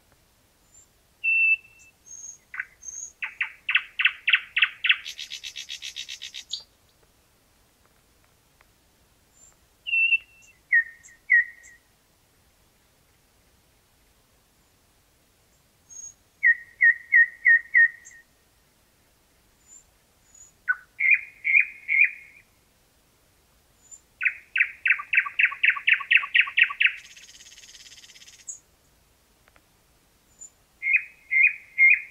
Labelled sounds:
Thrush Nightingale (Luscinia luscinia)
- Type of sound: song